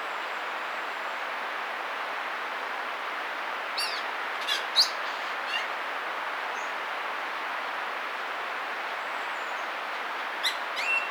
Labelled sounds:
Austral Blackbird (Curaeus curaeus)